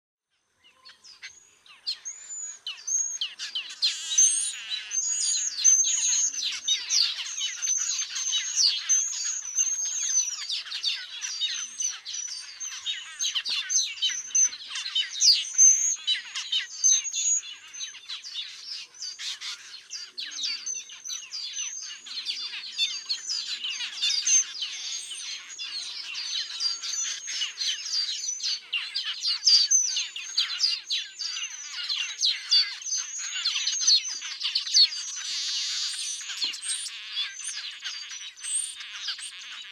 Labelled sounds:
Taveta Weaver (Ploceus castaneiceps)
- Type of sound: song
- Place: Lake Duluti, Arusha, Tanzania
- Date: 2019-10-30 16:30
- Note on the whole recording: Song and call in a colony